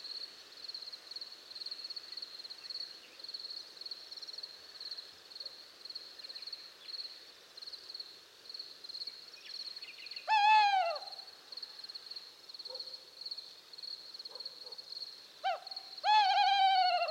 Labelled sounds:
Tawny Owl (Strix aluco)
- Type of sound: song